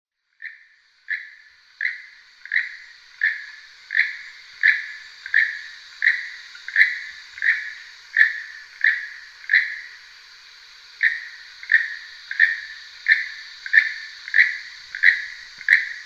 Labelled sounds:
Keel-billed Toucan (Ramphastos sulfuratus)
- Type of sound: song
- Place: Pipeline Road, Panama
- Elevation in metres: 70
- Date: 2013-08-09